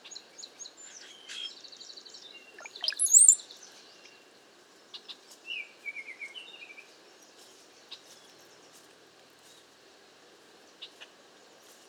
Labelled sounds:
Brown-headed Cowbird (Molothrus ater)